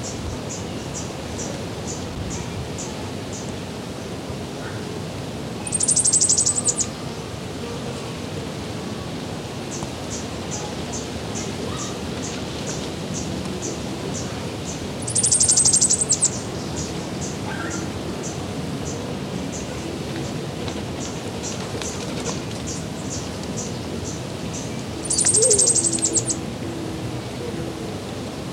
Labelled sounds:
Rusty Flowerpiercer (Diglossa sittoides)
- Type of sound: song